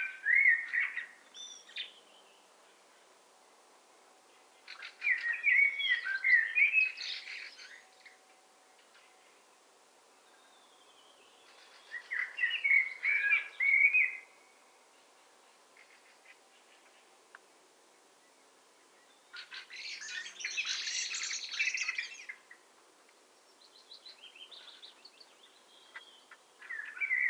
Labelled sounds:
Common Blackbird (Turdus merula)
- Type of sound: song